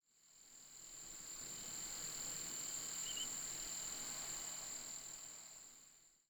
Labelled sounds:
Terek Sandpiper (Xenus cinereus)
- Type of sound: nocturnal flight call
- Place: Jiuduansha Wetland National Nature Reserve, Shanghai, China
- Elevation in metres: 0
- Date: 2023-09-06 23:07